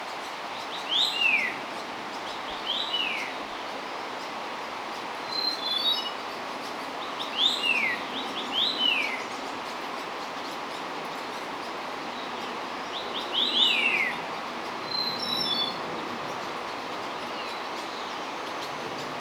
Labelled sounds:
White-eared Sibia (Heterophasia auricularis)
- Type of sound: song
- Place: Guanwu, Taiwan
- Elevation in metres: 2000
- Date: 2020-06-10 16:30